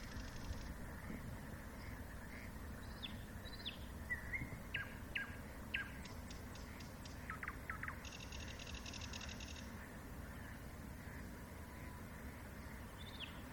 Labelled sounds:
Thrush Nightingale (Luscinia luscinia)
- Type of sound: song